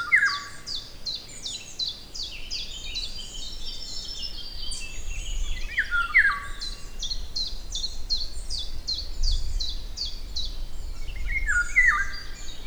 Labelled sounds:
Eurasian Golden Oriole (Oriolus oriolus)
- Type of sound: song